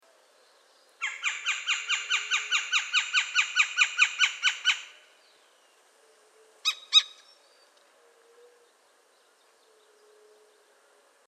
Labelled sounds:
Gila Woodpecker (Melanerpes uropygialis)
- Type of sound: call
- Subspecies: uropygialis
- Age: adult
- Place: Cañón Cieneguilla, Alamos, Sonora, MX, Mexico
- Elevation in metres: 400
- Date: 2019-07-25 09:32
- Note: a.k.a. M. u. fuscescens